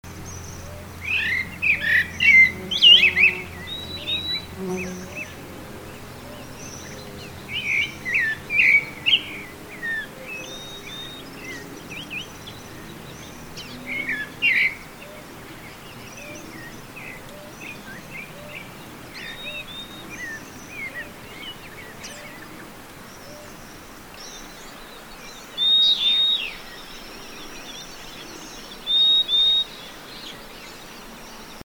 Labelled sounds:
Pale-breasted Thrush (Turdus leucomelas)
- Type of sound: song
- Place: Chapada Diamantina. Lençóis/Capão trail, Brazil
- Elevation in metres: 1000
- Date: 2001-11-24 07:12